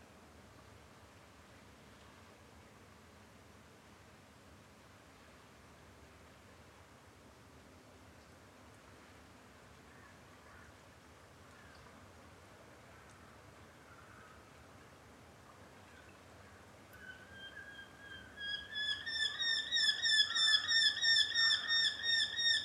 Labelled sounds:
Eurasian Hobby (Falco subbuteo)